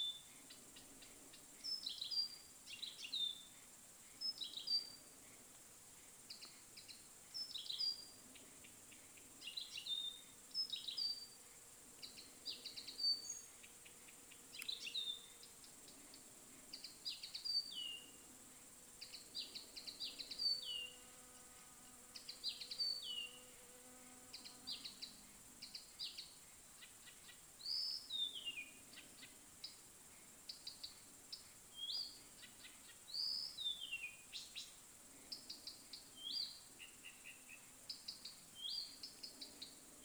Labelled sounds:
Blyth's Reed Warbler (Acrocephalus dumetorum)
- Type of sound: song